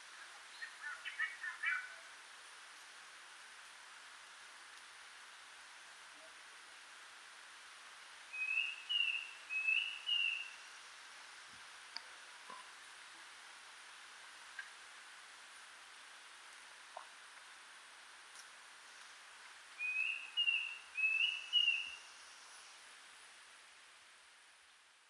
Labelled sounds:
Klaas's Cuckoo (Chrysococcyx klaas)
- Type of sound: song